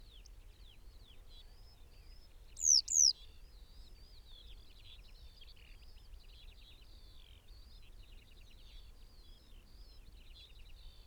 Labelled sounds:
Western Yellow Wagtail (Motacilla flava)
- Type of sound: call, flight call
- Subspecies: flavissima
- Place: Ryedale District (near West Lutton), North Yorkshire, England, United Kingdom
- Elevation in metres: 120
- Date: 2021-06-08 06:07